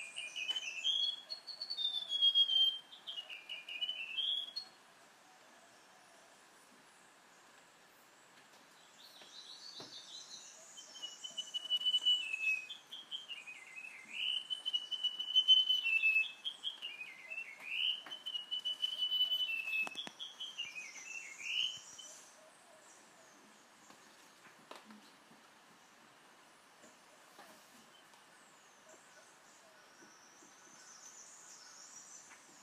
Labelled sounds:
Russet-crowned Warbler (Myiothlypis coronata)
- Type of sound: song